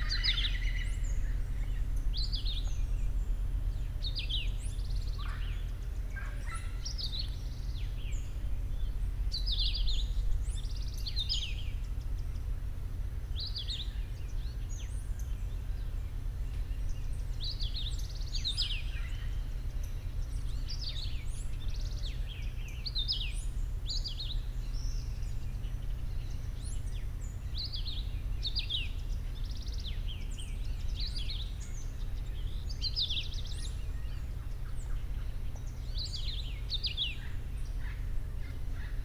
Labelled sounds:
Golden-fronted Greenlet (Pachysylvia aurantiifrons)
- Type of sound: song